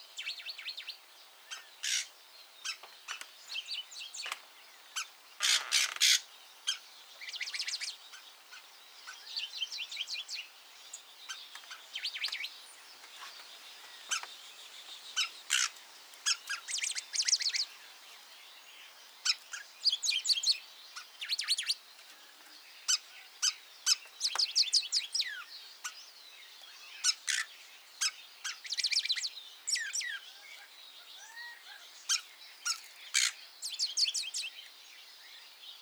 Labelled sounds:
Canyon Towhee (Melozone fusca)